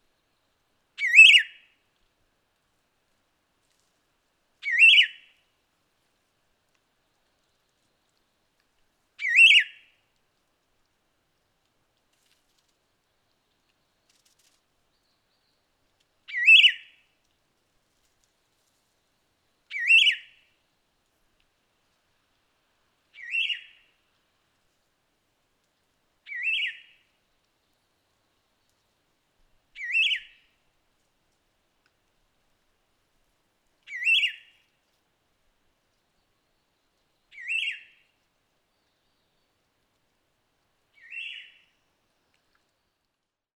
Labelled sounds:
Variegated Laughingthrush (Trochalopteron variegatum)
- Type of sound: song